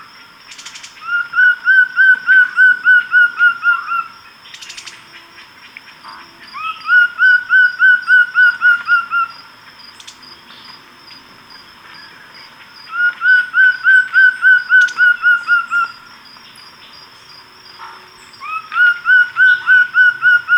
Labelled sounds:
Plumbeous Antvireo (Dysithamnus plumbeus)
- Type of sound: song